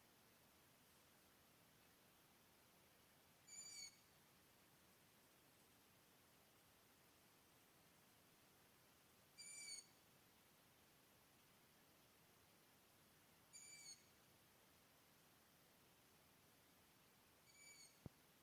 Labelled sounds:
Long-eared Owl (Asio otus)
- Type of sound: begging call